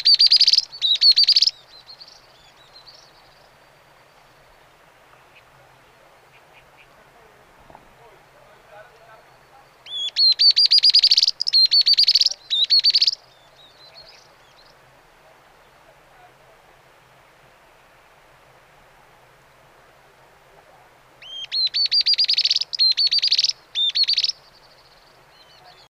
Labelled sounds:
Itatiaia Spinetail (Asthenes moreirae)
- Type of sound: song